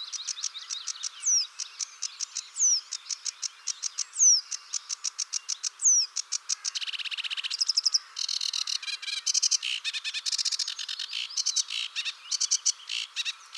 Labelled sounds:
Sedge Warbler (Acrocephalus schoenobaenus)
- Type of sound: song